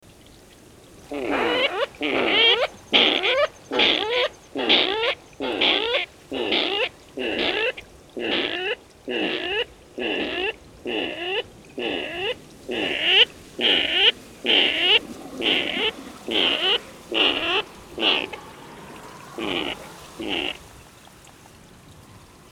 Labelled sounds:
Lewin's Rail (Lewinia pectoralis)
- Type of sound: call
- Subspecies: pectoralis
- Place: Mulligan's Flat Road, Australian Capital Territory, Australia
- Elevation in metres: 650
- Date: 2016-01-11 13:45
- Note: calls from the same pair as in XC312076, in response to playback